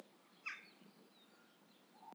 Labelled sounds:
Western Jackdaw (Coloeus monedula)
- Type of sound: call
- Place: Oder-Spree (near Storkow (Mark)), Brandenburg, Germany
- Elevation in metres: 40
- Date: 2020-03-17 13:34